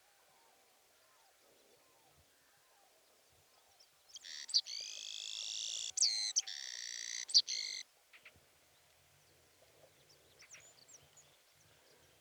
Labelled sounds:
Pechora Pipit (Anthus gustavi)
- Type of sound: song